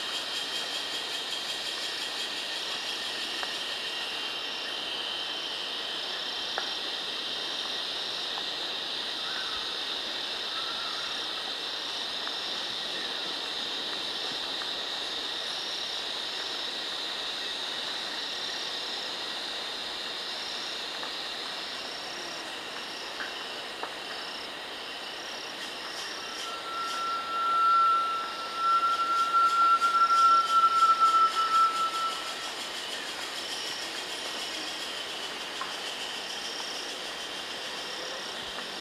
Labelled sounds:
Brazilian Tinamou (Crypturellus strigulosus)
- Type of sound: song